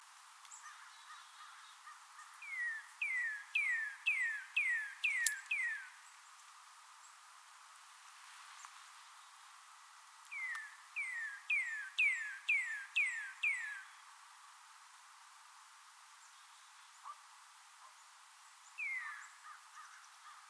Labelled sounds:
Northern Cardinal (Cardinalis cardinalis)
- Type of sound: song
- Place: Peterborough, Peterborough County, Ontario, Canada
- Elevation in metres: 220
- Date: 2015-03-11 08:00
- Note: Entered this recording because this is a different type of song then the one previously submitted